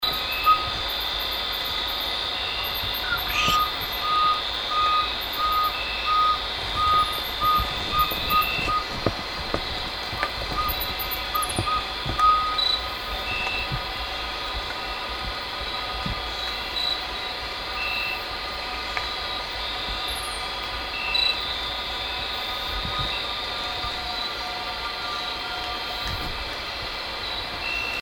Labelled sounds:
Cloud-forest Pygmy Owl (Glaucidium nubicola)
- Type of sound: song
- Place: Parque Natural Tatama, Colombia
- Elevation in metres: 2400
- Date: 2013-03-26 18:30